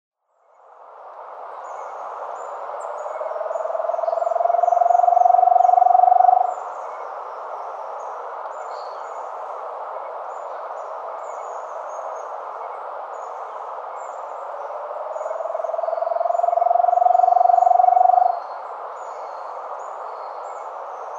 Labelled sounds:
Great Antpitta (Grallaria excelsa)
- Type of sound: song
- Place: El Morro - Aricagua road, Merida, Venezuela
- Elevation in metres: 1000
- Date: 2000-07-31 06:00
- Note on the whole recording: ID certainty 90%. (Archiv. tape 114 side A track 39 seq. B)